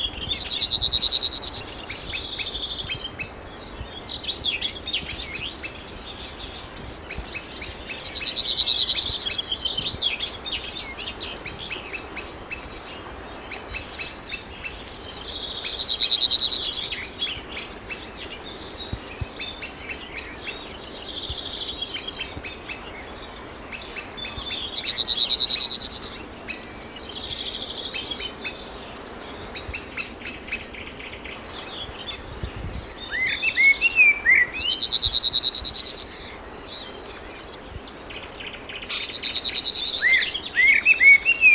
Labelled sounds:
Yellowhammer (Emberiza citrinella)
- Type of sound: song
- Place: Gedser, Frisenfelt pond, Denmark
- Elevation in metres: 4
- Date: 2014-06-09 03:59
- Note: Not typical song from this range